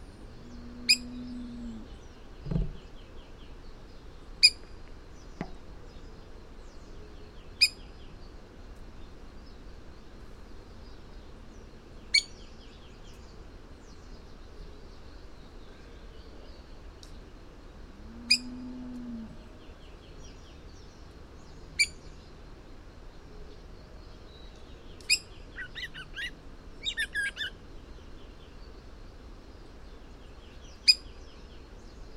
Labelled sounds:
Yellow Grosbeak (Pheucticus chrysopeplus)
- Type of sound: call